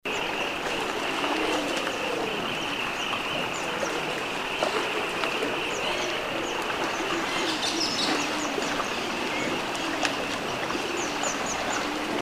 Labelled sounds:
Sclater's Myzomela (Myzomela sclateri)
- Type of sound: flight call
- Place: Malumalu Island, Kimbe Bay, New Britain, Papua New Guinea
- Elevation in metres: 2
- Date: 2009-08-21 07:30
- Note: Sorry, faint and not easy to pick out! Recorded from a boat